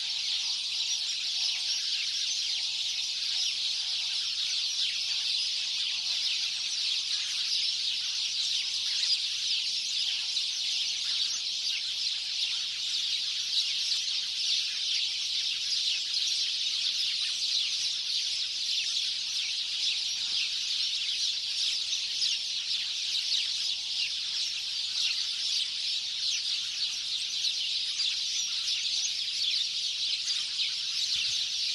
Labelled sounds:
Spanish Sparrow (Passer hispaniolensis)